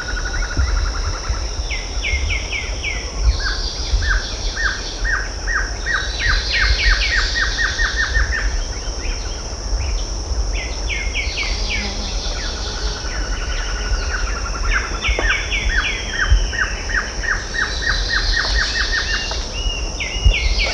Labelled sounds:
Glossy Antshrike (Sakesphorus luctuosus)
- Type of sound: song